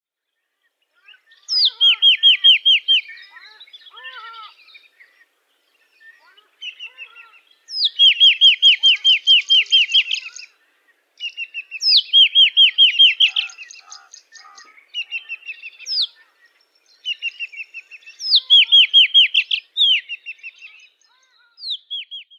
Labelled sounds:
White-browed Scrub Robin (Cercotrichas leucophrys)
- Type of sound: song
- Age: adult
- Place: City of Matlosana (near Klerksdorp), Southern DC, North West, South Africa
- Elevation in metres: 1400
- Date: 2021-10-31 05:30
- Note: Along gravel road in well wooded area. Until two or three years ago, this was a very scarce bird in this area. Now found with ease